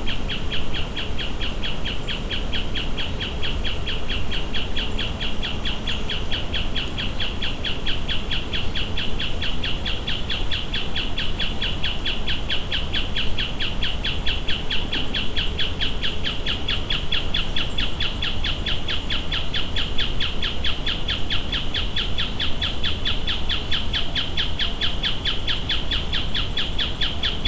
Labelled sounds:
Magdalena Tapaculo (Scytalopus rodriguezi)
- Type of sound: song